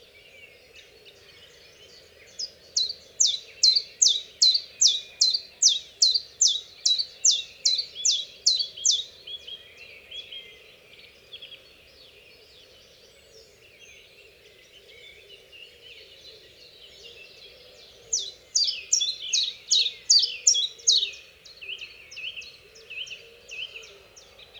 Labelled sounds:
Common Chiffchaff (Phylloscopus collybita)
- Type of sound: song